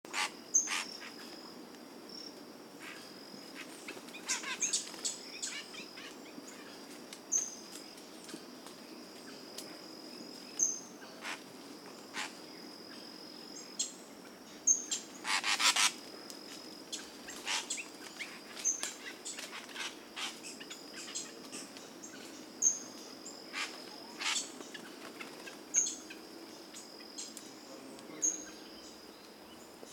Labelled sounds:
Red-throated Ant Tanager (Habia fuscicauda)
- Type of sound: call
- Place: Amatlan, Veracruz, Mexico
- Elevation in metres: 700
- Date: 2006-01-04 11:00